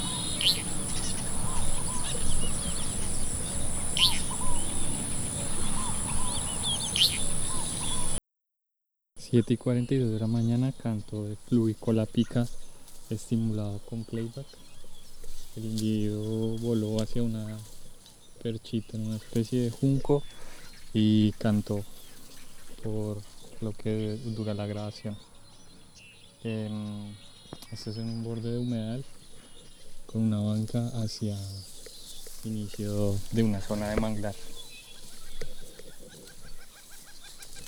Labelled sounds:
Pied Water Tyrant (Fluvicola pica)